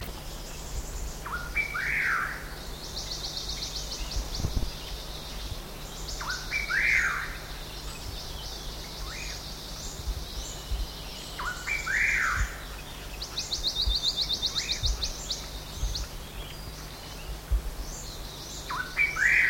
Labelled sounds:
Great Parrotbill (Conostoma aemodium)
- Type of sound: song
- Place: Wolong, near the Wo Yu Ping research station, China
- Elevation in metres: 2500
- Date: 1999-06-04
- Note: Previously published on AVoCet as AV4979. Certainty: 100%. ID determined by: not specifically indicated; recordist normally sees birds recorded and indicates if any question. GPS: xeno-canto. the second set of calls are a response to playback of the first set of calls which is presumably the song